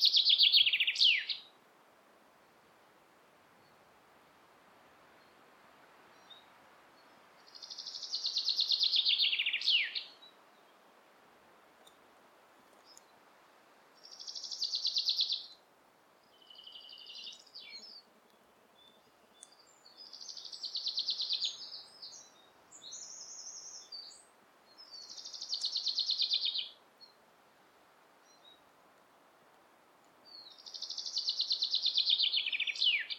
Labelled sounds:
Common Chaffinch (Fringilla coelebs)
- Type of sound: song